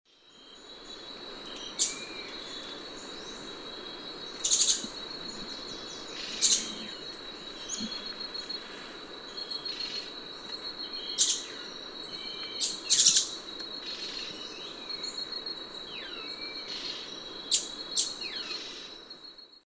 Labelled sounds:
Spot-winged Antbird (Myrmelastes leucostigma)
- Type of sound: call
- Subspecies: subplumbeus
- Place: Napo: km 11.6 Narupa-Loreto road, Ecuador
- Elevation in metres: 1135